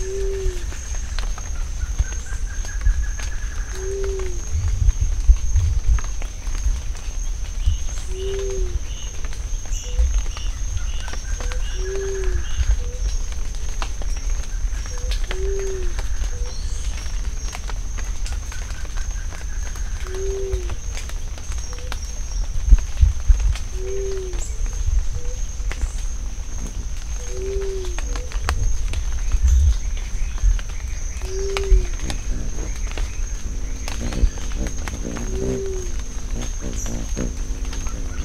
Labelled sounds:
Ruddy Quail-Dove (Geotrygon montana)
- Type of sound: song